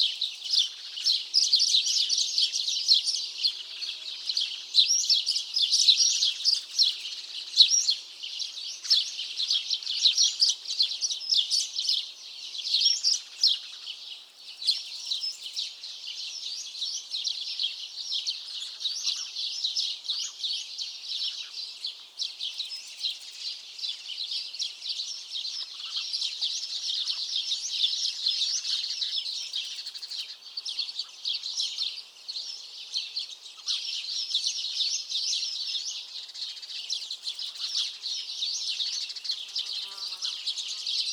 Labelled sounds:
Spanish Sparrow (Passer hispaniolensis)